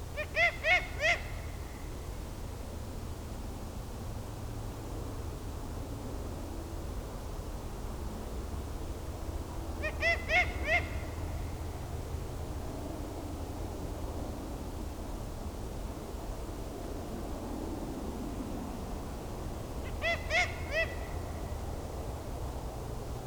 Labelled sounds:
Eurasian Eagle-Owl (Bubo bubo)
- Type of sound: alarm call